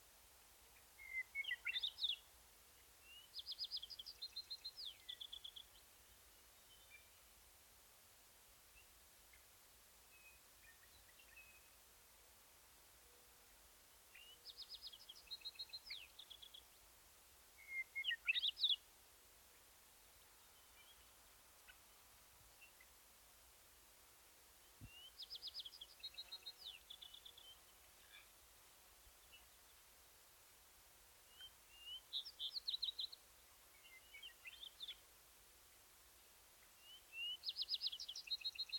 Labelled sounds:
Western Meadowlark (Sturnella neglecta)